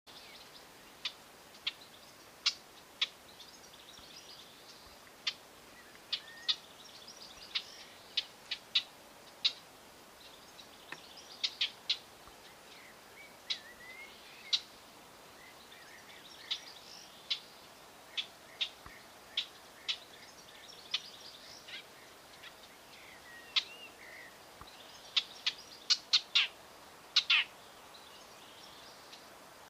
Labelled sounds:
Western Olivaceous Warbler (Iduna opaca)
- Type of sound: call
- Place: adriano, dos hermanas, sevilla, andalucía, Spain
- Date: 2015-06-25